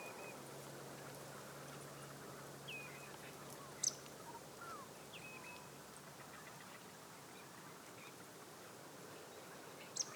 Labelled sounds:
Pied Kingfisher (Ceryle rudis)
- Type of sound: call